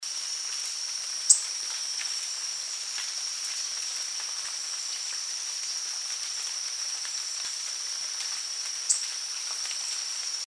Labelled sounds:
Orange-bellied Flowerpecker (Dicaeum trigonostigma)
- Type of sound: call
- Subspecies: cinereigulare
- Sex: male
- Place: Near waterfall trail, Samar National Park, Eastern Visayas, Philippines
- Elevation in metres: 190
- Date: 2020-02-21 08:02